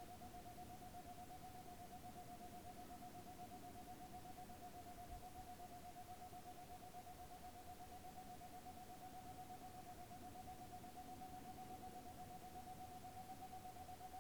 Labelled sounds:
Boreal Owl (Aegolius funereus)